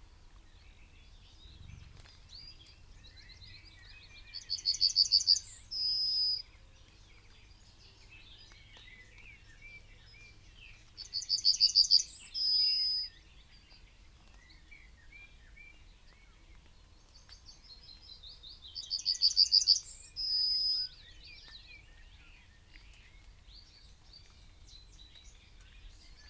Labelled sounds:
Yellowhammer (Emberiza citrinella)
- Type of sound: song